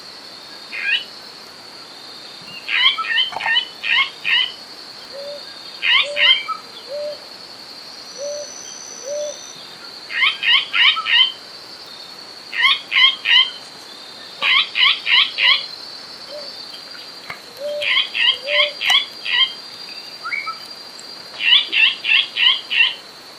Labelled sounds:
Pale-bellied Tyrant-Manakin (Neopelma pallescens)
- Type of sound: song
- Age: adult
- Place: Santa Rita do Novo Destino, Goiás, Chácara Jayrson, Brazil
- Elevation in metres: 500
- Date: 2020-06-25 7:52